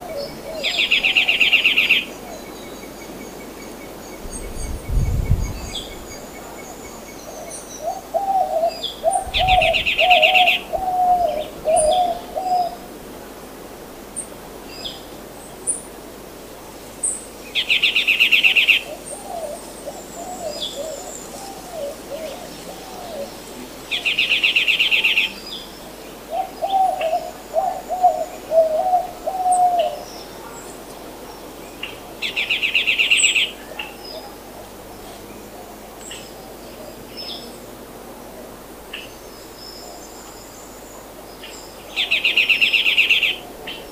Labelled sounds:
Jamaican Euphonia (Euphonia jamaica)
- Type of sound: call
- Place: Silver Hill Gap, St. Andrew, Jamaica
- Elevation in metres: 1050
- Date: 2010-04-11 14:40